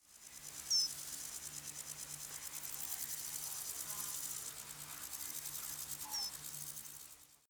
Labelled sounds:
Dunnock (Prunella modularis)
- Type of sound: call
- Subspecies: mabbotti
- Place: Monton de Trigo, Segovia, Castilla y León, Spain
- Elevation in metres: 2000
- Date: 2017-07-14 15:00